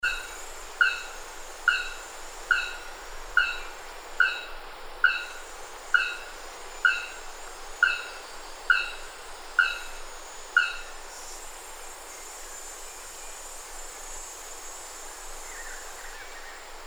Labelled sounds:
Bearded Bellbird (Procnias averano)
- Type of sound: canto
- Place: Serra da Aratanha, Pacatuba-CE, Ceará, Brazil
- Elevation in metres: 735
- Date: 2015-02-12 16:00
- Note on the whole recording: habitat:Mata Úmida; recorder:Sony PCM-M10; microphone:Sennheiser ME-066; volume setting:5.; weather:Ensolarado